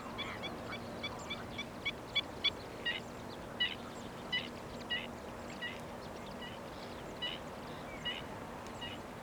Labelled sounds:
Black-winged Stilt (Himantopus himantopus)
- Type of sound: flight call
- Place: Noirmoutier-en-l'Île, Vendée, Pays de la Loire, France
- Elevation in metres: 0
- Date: 2019-03-31 14:52